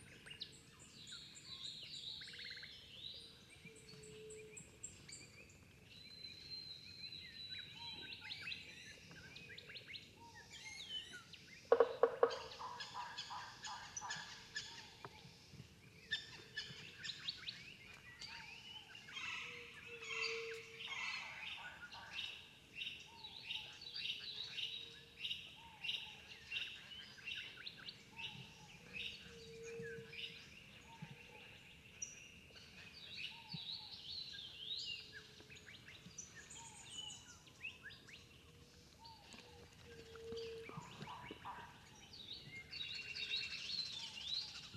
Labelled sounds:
Golden-cheeked Woodpecker (Melanerpes chrysogenys)